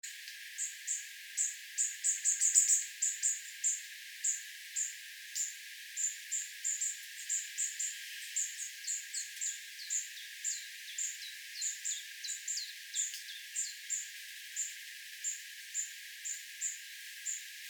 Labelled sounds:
Hawfinch (Coccothraustes coccothraustes)
- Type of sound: call
- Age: juvenile
- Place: Cheboksary, gorod Cheboksary, Chuvashia, Russian Federation
- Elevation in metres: 180
- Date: 2016-07-02 10:30